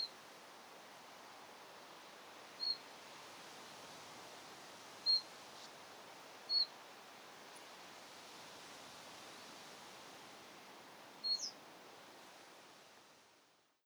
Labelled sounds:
Common Chiffchaff (Phylloscopus collybita)